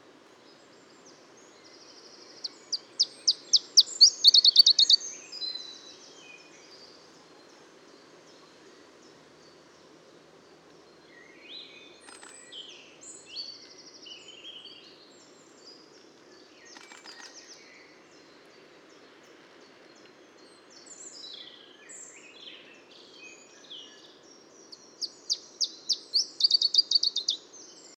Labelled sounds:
Iberian Chiffchaff (Phylloscopus ibericus)
- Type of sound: song